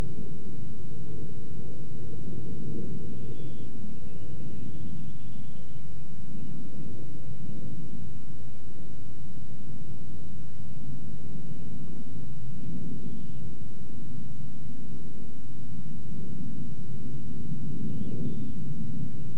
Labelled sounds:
Dunlin (Calidris alpina)
- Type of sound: nocturnal flight call
- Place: Tacumshane, Wexford, County Wexford, Ireland
- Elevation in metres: 0
- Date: 2022-05-02 02:00